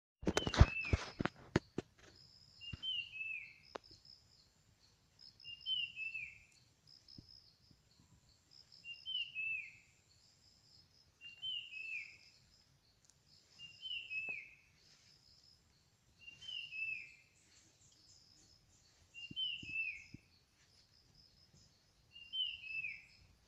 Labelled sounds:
Puff-throated Babbler (Pellorneum ruficeps)
- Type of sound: song
- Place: Periyar Tiger Reserve--Thekkady, Idukki County, Kerala, India
- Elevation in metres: 900
- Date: 2017-09-25 08:00
- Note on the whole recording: The recording was done in the pugmark trail of Periyar Tiger Reserve. I was able to get very close to the bird sound, but was not able to see the bird. The song was recorded using a mobile phone